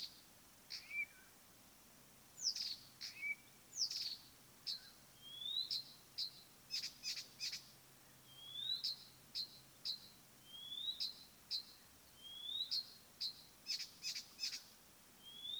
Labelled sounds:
Blyth's Reed Warbler (Acrocephalus dumetorum)
- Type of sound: song